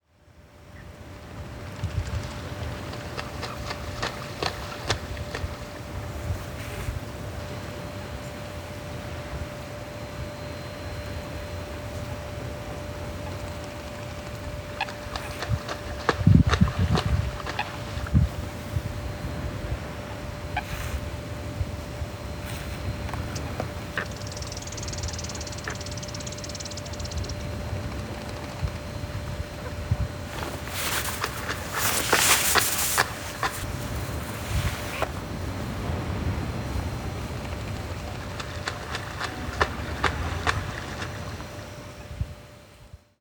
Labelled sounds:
Brown Pelican (Pelecanus occidentalis)
- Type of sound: wing flaps on water
- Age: juvenile
- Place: Todos Santos, La Paz, Baja California Sur, Mexico
- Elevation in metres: 10
- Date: 2023-02-19 14:33
- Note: Wing flaps in fresh water preening